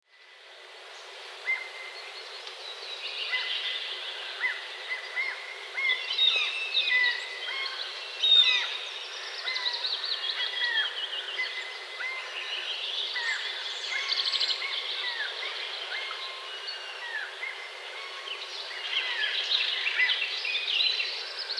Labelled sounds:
Common Gull (Larus canus)
- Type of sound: call, flight call, song
- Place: Enonkoski, Southern Savonia, Finland
- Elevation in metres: 80
- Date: 2014-06-07 05:41